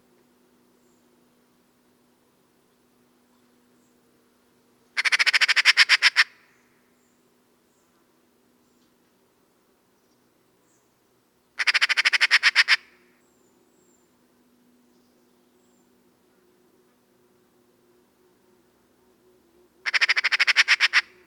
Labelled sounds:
Eurasian Magpie (Pica pica)
- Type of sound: call